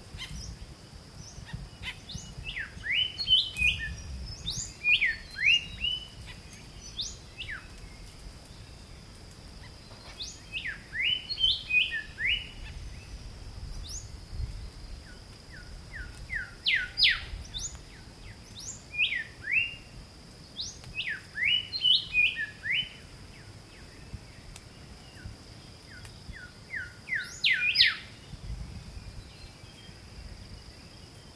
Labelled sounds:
Australian Golden Whistler (Pachycephala pectoralis)
- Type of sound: song